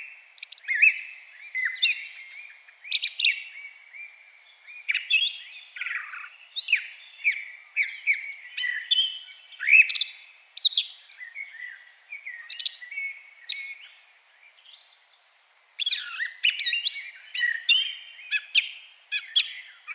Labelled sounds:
Song Thrush (Turdus philomelos)